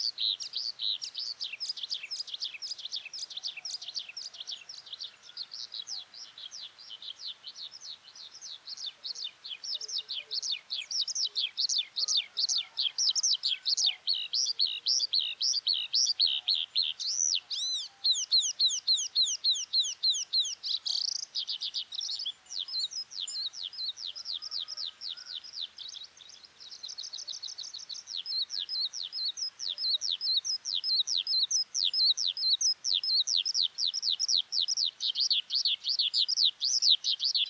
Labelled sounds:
Oriental Skylark (Alauda gulgula)
- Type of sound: song